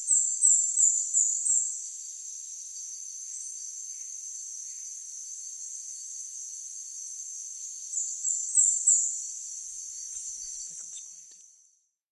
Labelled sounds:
Speckled Spinetail (Cranioleuca gutturata)
- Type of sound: call